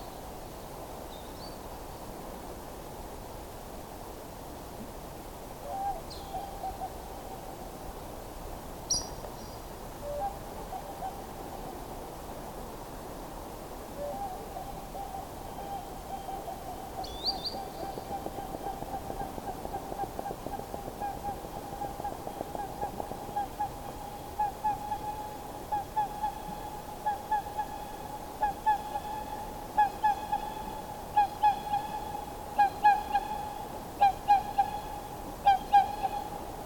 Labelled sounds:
Whooper Swan (Cygnus cygnus)
- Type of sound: flight call